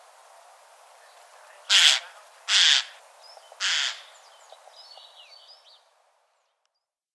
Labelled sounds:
Eurasian Jay (Garrulus glandarius)
- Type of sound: call
- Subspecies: glaszneri
- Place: Limassol, Cyprus
- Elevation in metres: 1700
- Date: 2016-04-06 13:00
- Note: same ind. as XC311025